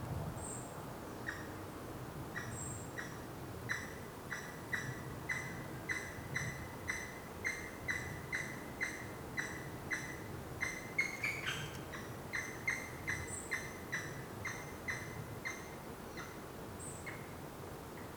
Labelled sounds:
Grey-headed Woodpecker (Picus canus)
- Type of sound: call
- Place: Šarkanica, Tisovec, Rimavská Sobota District, Banská Bystrica Region, Slovakia
- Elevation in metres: 700
- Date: 2015-07-17 05:30
- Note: no filtered, part of long accoustic monitoring